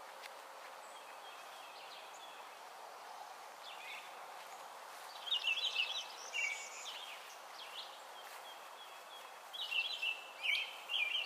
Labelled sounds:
American Robin (Turdus migratorius)